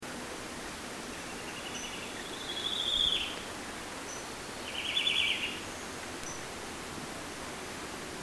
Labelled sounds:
Spotted Woodcreeper (Xiphorhynchus erythropygius)
- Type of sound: song
- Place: Reserva Natural río Ñambí, Vereda el Barro, Altaquer, Barbacoas, Nariño., Colombia
- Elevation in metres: 1400
- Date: 2017-07-31 06:30